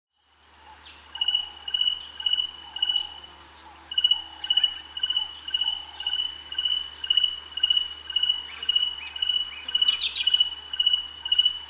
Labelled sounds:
Stierling's Wren-Warbler (Calamonastes stierlingi)
- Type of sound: song
- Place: Jellis' Farm (Lazy J Ranch), Lusaka, Zambia
- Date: 2016-09-24 07:30